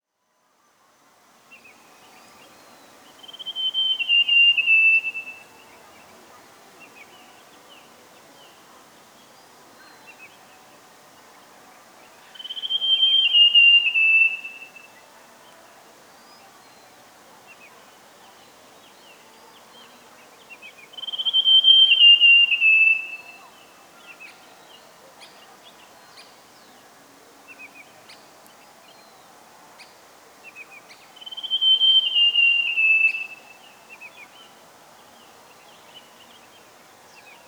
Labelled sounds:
Black-headed Sibia (Heterophasia desgodinsi)
- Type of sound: song
- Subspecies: desgodinsi
- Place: Heilongtan Park, Lijiang, Yunnan, China
- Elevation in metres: 2400
- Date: 2021-07-10 09:06